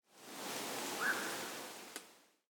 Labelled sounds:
Black-crowned Night Heron (Nycticorax nycticorax)
- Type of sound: nocturnal flight call
- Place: Ziarat, Golestan Province, Iran
- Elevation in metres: 1200
- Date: 2022-04-26 21:35